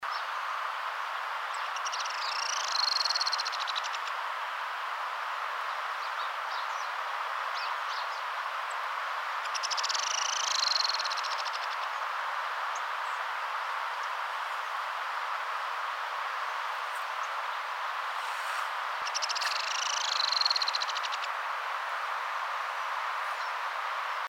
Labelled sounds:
Rusty-vented Canastero (Asthenes dorbignyi)
- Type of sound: song
- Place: Middle Cerro Tunari, Cochabamba dept., Bolivia
- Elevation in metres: 3200
- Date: 2009-09-19 08:30
- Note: Three short songs in response to playback from a pair, one of which was hopping about on ground near bases of small shrubs in arid temperate scrub near canyon